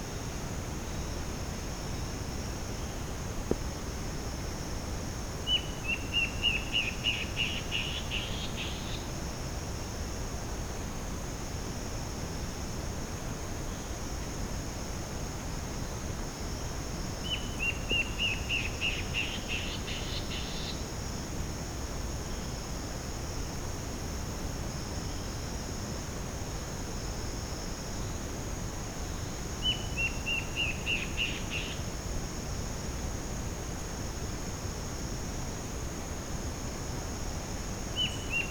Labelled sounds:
Yellow-breasted Warbling Antbird (Hypocnemis subflava)
- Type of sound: song